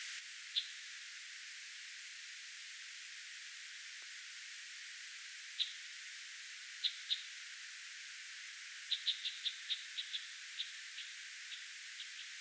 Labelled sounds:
Red Crossbill (Loxia curvirostra)
- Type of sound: flight call
- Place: Siebentischwald, Augsburg, Bavarian Swabia, Bavaria(katta 1), Germany
- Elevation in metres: 500
- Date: 2016-02-13 13:30